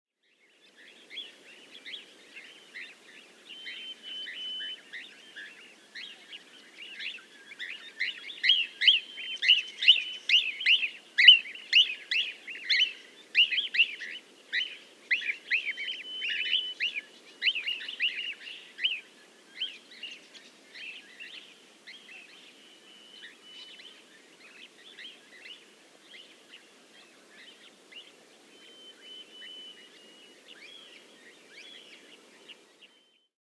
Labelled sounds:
Cockatiel (Nymphicus hollandicus)
- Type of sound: call
- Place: Paroo Darling National Park, New South Wales, Australia
- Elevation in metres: 120
- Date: 2020-08-30 07:30